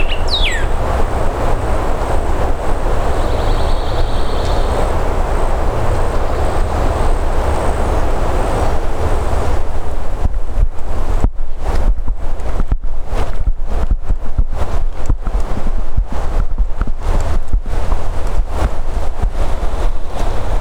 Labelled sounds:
Northern Cardinal (Cardinalis cardinalis)